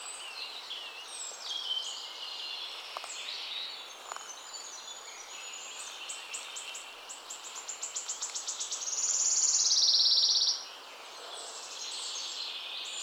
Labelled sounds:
Wood Warbler (Phylloscopus sibilatrix)
- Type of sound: song